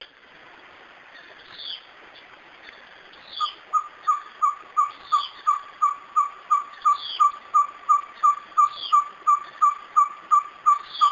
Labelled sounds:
Ferruginous Pygmy Owl (Glaucidium brasilianum)
- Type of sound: song
- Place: Faz. Sto Antônio, Petrópolis, RJ, Brazil
- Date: 2007-07-30 11:23